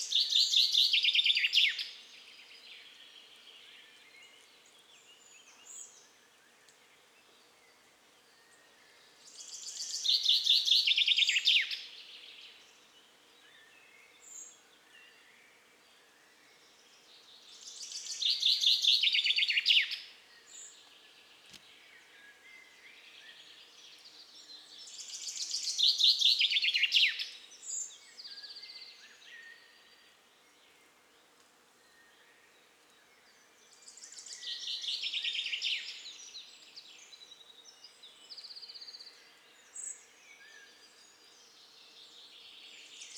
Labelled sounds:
Common Chaffinch (Fringilla coelebs)
- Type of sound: song